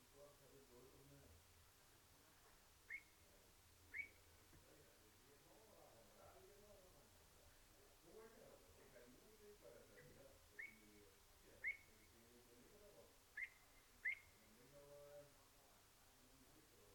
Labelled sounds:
Pied Avocet (Recurvirostra avosetta)
- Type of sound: nocturnal flight call
- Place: Minnertsga, Waadhoeke, Friesland, Netherlands
- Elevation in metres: 0
- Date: 2022-04-27 22:30